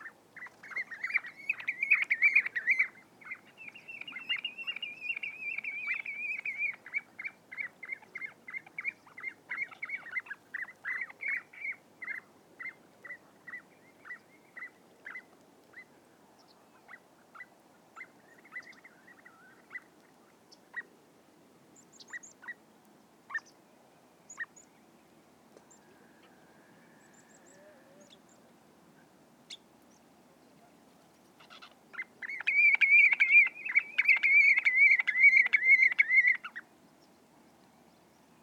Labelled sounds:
Common Ringed Plover (Charadrius hiaticula)
- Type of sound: call